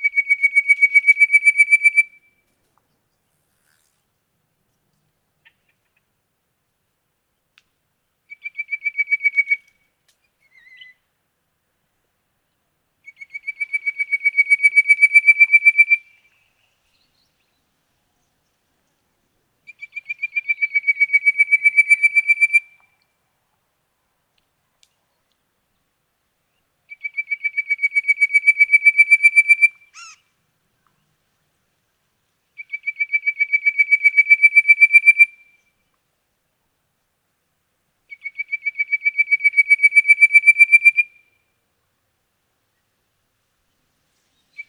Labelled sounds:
Chestnut Quail-thrush (Cinclosoma castanotum)